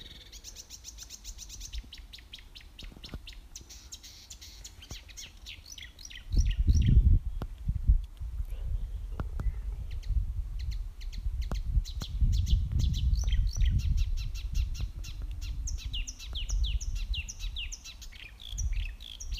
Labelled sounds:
Marsh Warbler (Acrocephalus palustris)
- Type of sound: song